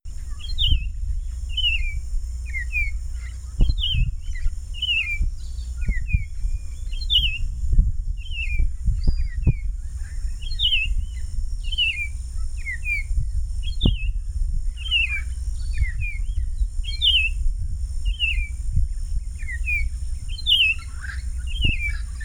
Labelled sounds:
Buff-throated Saltator (Saltator maximus)
- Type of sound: song
- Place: Pipeline Road, Soberania National Park, Panama
- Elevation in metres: 70
- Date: 2017-07-03 06:06